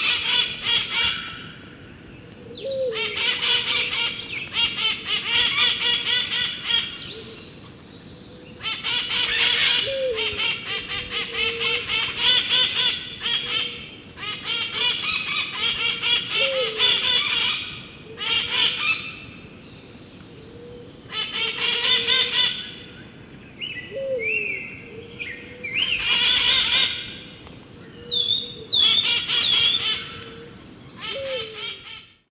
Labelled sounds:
Red-masked Parakeet (Psittacara erythrogenys)